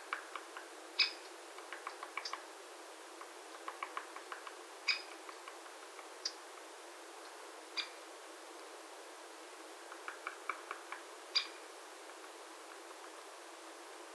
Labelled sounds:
Great Spotted Woodpecker (Dendrocopos major)